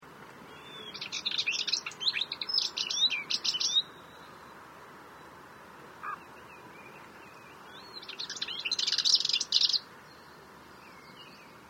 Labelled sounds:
Subalpine Warbler (Sylvia cantillans)
- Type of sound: song
- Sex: male
- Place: Coll del Bruc, Anoia, Catalunya, Spain
- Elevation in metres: 650
- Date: 2017-03-28 18:22